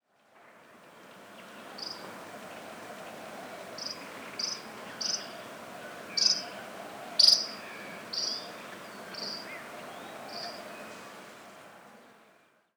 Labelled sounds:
White-rumped Munia (Lonchura striata)
- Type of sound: call, flight call
- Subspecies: swinhoei
- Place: Tianlin Community, Shanghai, China
- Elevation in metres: 10
- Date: 2023-01-08 12:53